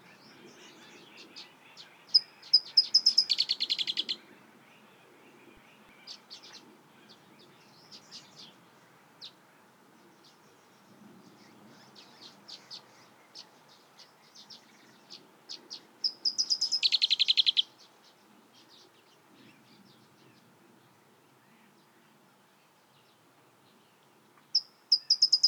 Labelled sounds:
California Towhee (Melozone crissalis)
- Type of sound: song